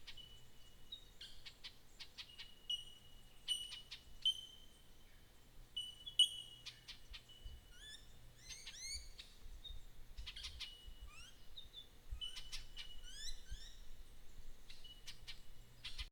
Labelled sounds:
Bell Miner (Manorina melanophrys)
- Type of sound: call